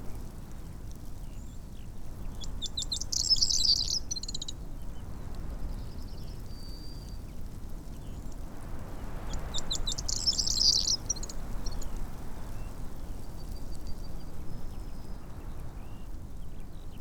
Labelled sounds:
Corn Bunting (Emberiza calandra)